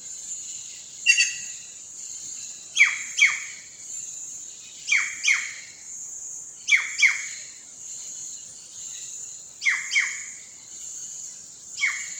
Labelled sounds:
Black-chested Jay (Cyanocorax affinis)
- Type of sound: song